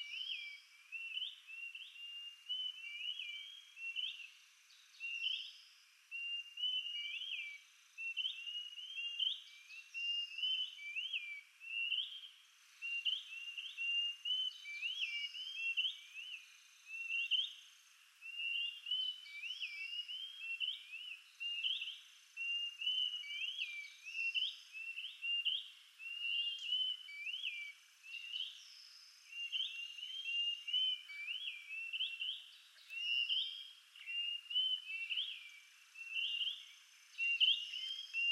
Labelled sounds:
Greater Pewee (Contopus pertinax)
- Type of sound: dawn song